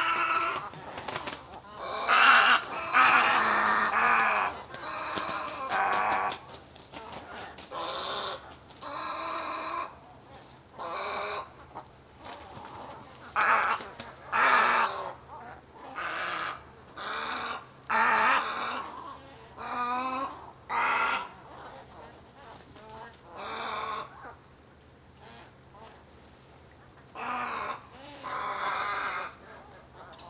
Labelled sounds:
Little Egret (Egretta garzetta)
- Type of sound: call